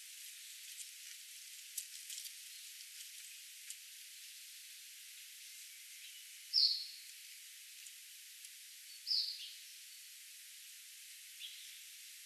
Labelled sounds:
House Sparrow (Passer domesticus)
- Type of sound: song